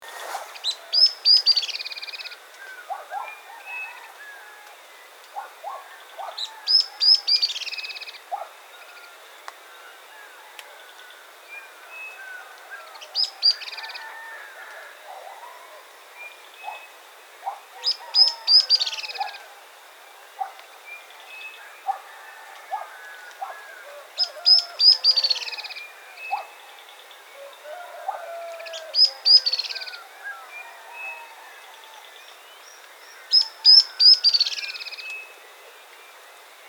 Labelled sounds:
Line-cheeked Spinetail (Cranioleuca antisiensis)
- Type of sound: song
- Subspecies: antisiensis
- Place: Reserva Yunguilla, Azuay, Ecuador
- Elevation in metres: 1600
- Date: 2007-12-16 06:20